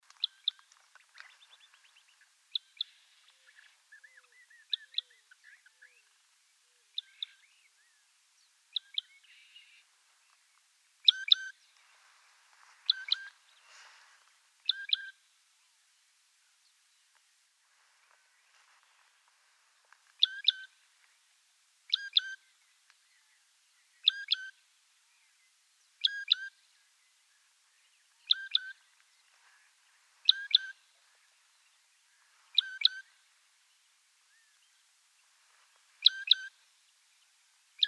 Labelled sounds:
Loggerhead Shrike (Lanius ludovicianus)
- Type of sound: song
- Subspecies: excubitorides
- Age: adult
- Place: Papago Well, Cabeza Prieta NWR, United States
- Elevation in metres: 200
- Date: 2019-02-26 08:10
- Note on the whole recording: singing from an exposed perch on top of a 6 m Olneya tesota